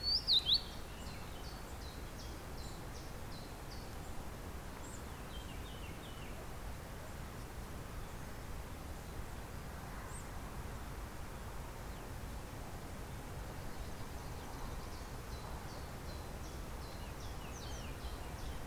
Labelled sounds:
Common Rosefinch (Carpodacus erythrinus)